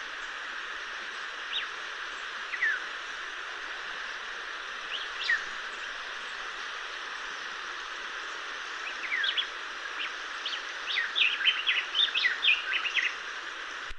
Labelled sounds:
Buff-breasted Wren (Cantorchilus leucotis)
- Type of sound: song